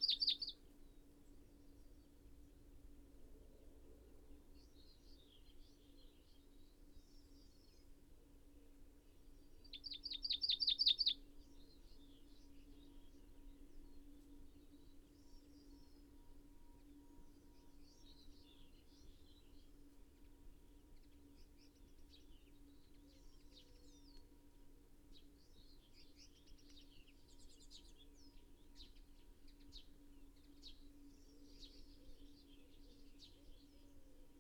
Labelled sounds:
Common Chaffinch (Fringilla coelebs)
- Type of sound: song